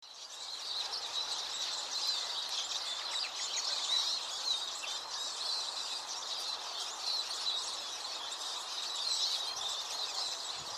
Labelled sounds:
Eurasian Siskin (Spinus spinus)
- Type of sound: call, song
- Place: Margem do Rio Minho, Vila Nova de Cerveira, Viana do Castelo, Portugal
- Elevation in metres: 0
- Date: 2020-02-15 11:02